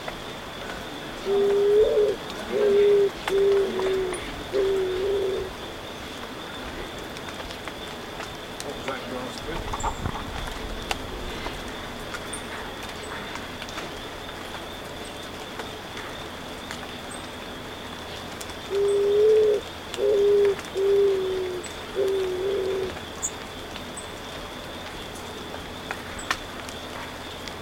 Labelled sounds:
Eared Dove (Zenaida auriculata)
- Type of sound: song